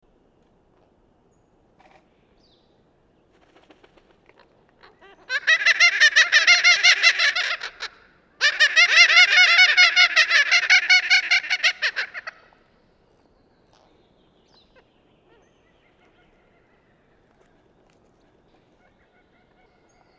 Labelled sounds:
Maroon-fronted Parrot (Rhynchopsitta terrisi)
- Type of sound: call
- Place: El Hondable nesting cliffs, Nuevo León, Mexico
- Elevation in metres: 2400
- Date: 2016-06-08 11:00
- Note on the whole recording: Calls from the same flock as in the end of XC330215, perched in tall pines near the nesting cliff